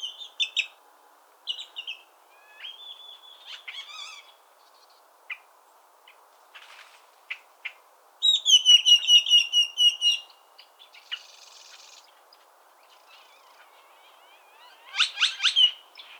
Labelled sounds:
Great-tailed Grackle (Quiscalus mexicanus)